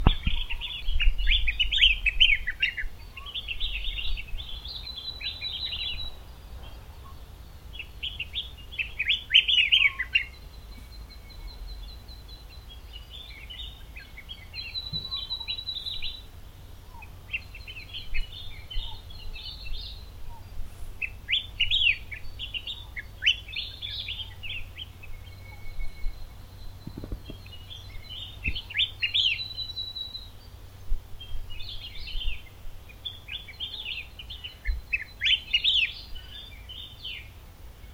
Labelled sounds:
Collared Finchbill (Spizixos semitorques)
- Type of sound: call, song
- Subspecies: semitorques
- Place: Chengdu Shi, Sichuan Sheng, China
- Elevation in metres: 1000
- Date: 2018-04-02 09:30